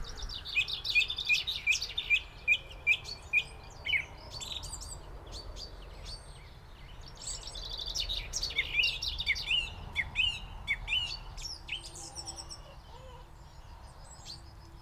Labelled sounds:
Song Thrush (Turdus philomelos)
- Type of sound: song